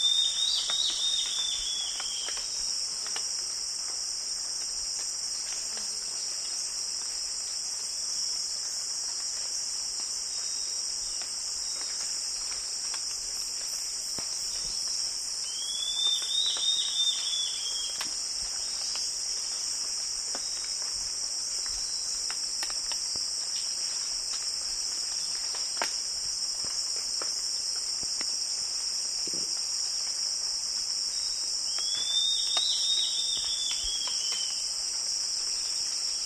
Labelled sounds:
Hairy-crested Antbird (Rhegmatorhina melanosticta)
- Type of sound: song